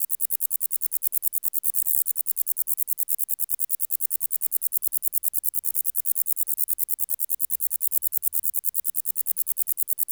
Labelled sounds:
Croatian Meadow Bush-cricket (Bicolorana kraussi)
- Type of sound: calling song